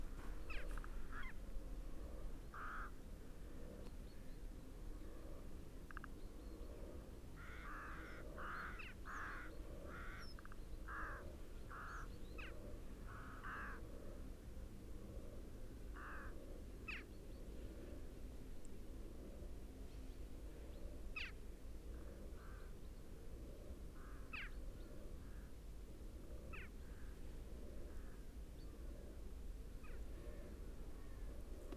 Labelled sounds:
Rook (Corvus frugilegus)
- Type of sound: call, flight call
- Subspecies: frugilegus
- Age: adult
- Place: Ryedale District, (near Helperthorpe), North Yorkshire, England, United Kingdom
- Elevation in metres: 80
- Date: 2021-01-24 08:53